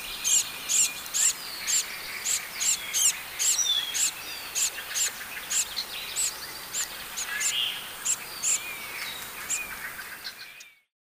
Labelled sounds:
Vermilion Flycatcher (Pyrocephalus obscurus)
- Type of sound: begging call